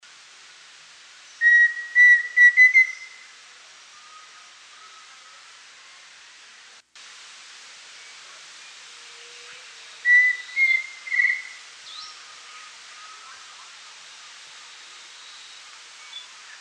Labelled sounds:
Pheasant Cuckoo (Dromococcyx phasianellus)
- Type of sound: song
- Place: Rio Araguaia, Parque Estadual do Cantão, Pium, Tocantins, Brazil
- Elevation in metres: 170
- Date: 1999-09-26 6:10